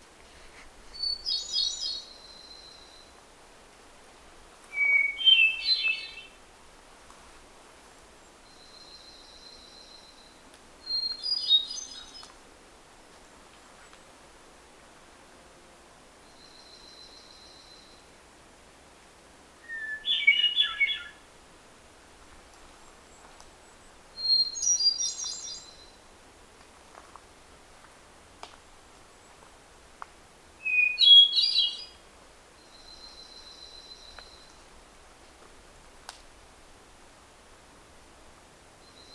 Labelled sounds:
Hermit Thrush (Catharus guttatus)
- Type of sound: song